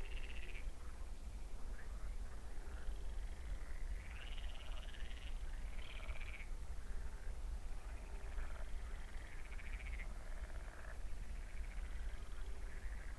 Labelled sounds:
Baillon's Crake (Zapornia pusilla)